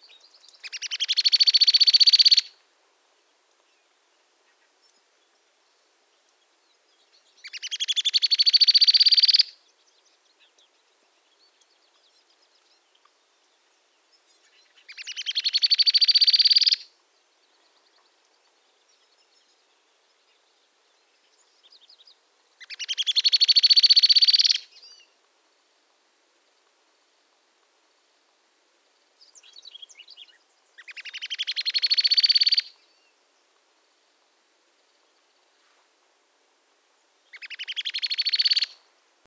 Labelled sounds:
Canyon Canastero (Asthenes pudibunda)
- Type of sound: song